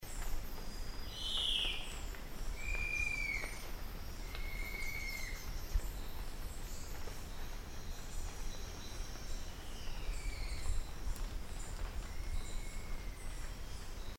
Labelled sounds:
Spotted Woodcreeper (Xiphorhynchus erythropygius)
- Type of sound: song
- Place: Cuchilla del Lago, cuenca río Bonito, Corregimiento de Balboa, Unguía, Chocó, Colombia
- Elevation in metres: 1100
- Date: 2010-08-07 17:30
- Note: I saw a large woodcreeper coming from the same song source. But I am not sure. Pristine cloud forest